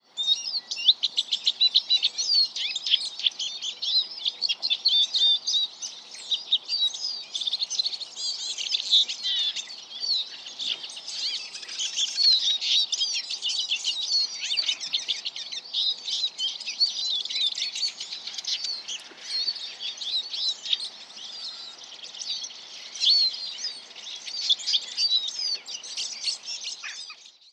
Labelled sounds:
Eurasian Siskin (Spinus spinus)
- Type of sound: song
- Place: Umeå stad, Västerbottens län, Sweden
- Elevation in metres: 10
- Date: 2022-04-10 14:00